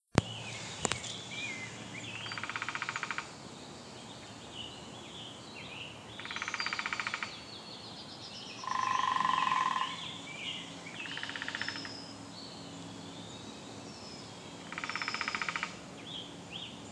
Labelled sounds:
Hairy Woodpecker (Leuconotopicus villosus)
- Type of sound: drumming
- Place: Millbury, Worcester, Massachusetts, United States
- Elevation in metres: 120
- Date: 2013-06-16 06:00
- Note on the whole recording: Dual drumming between two birds